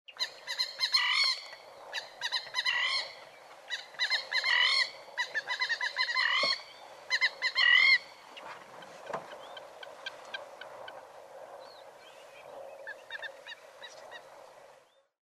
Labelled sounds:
Black-winged Lapwing (Vanellus melanopterus)
- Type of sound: call
- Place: Creighton area, Kwazulu-Natal, South Africa
- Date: 2014-10-29 07:00